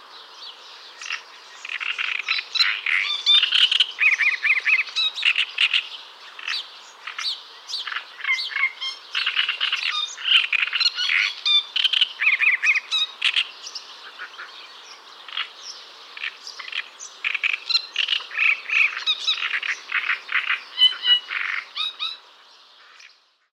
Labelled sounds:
Great Reed Warbler (Acrocephalus arundinaceus)
- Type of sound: song